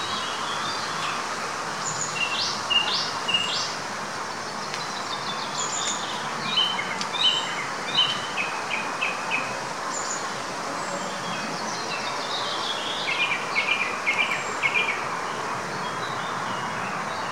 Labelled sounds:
Song Thrush (Turdus philomelos)
- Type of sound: song